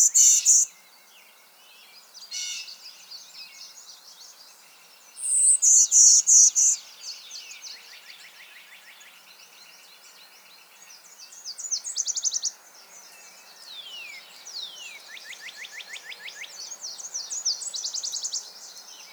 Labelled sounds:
Golden-winged Warbler (Vermivora chrysoptera)
- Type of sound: song